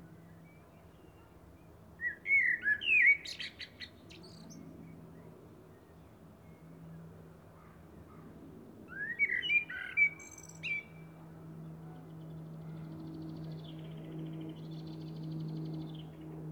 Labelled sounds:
Common Blackbird (Turdus merula)
- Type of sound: song